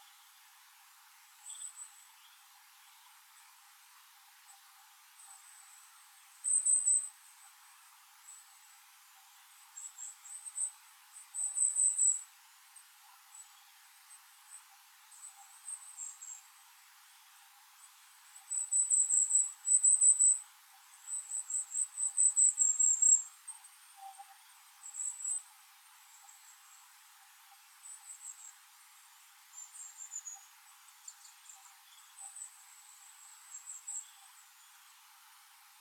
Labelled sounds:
Long-tailed Tit (Aegithalos caudatus)
- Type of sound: call